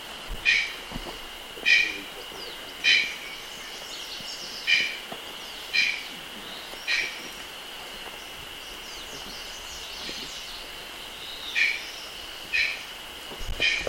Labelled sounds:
Golden Pheasant (Chrysolophus pictus)
- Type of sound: call
- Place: Foping Nature Reserve, Qinling Mountains, Shaanxi, China
- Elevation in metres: 1600
- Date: 2015-05-27 09:00